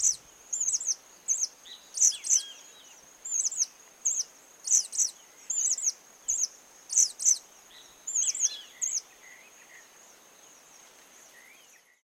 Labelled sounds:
Sooty-capped Hermit (Phaethornis augusti)
- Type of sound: song